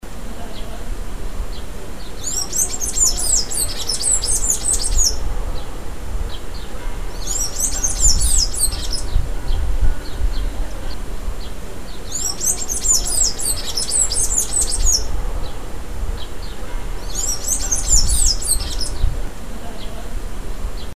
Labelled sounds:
Palm Tanager (Thraupis palmarum)
- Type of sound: song
- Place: Atami Beach - Pontal do Parana - Parana, Brazil
- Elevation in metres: 0
- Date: 2007-02-04 19:39